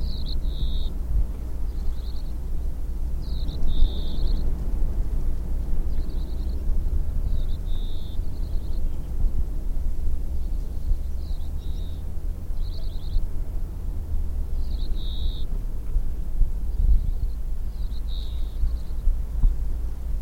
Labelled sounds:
Pink-billed Lark (Spizocorys conirostris)